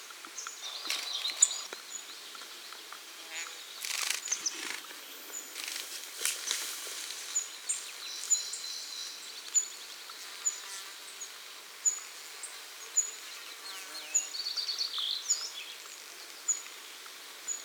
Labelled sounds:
Yellow-browed Bunting (Emberiza chrysophrys)
- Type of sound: flight call
- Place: Road to Teplie Ozera, Irkutsk Oblast, Russian Federation
- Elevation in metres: 480
- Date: 2019-06-21 05:00